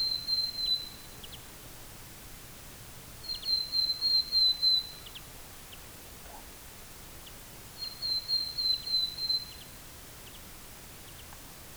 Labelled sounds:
Willow Tit (Poecile montanus)
- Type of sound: song